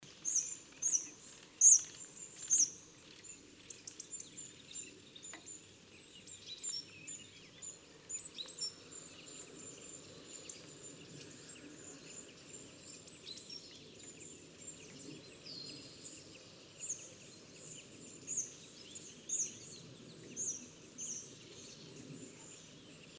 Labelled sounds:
Hawfinch (Coccothraustes coccothraustes)
- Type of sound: flight call
- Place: Riera de Pierola, L'Anoia, Catalunya, Spain
- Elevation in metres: 320
- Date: 2017-11-04 09:00